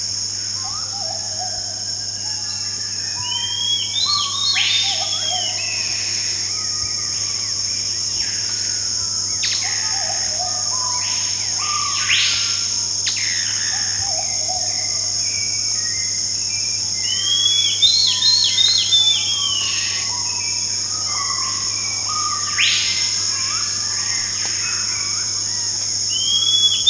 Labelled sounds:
Hairy-crested Antbird (Rhegmatorhina melanosticta)
- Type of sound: call
- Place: Cocha Cashu Biological Station, Manu National Park, Peru
- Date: 2001-09-27
- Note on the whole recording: Response to playback. Bird approached on playback. long series of calls and 11 loudsongs. Habitat: Evergreen lowland forest, Flood plain forest. Ref: CC11A050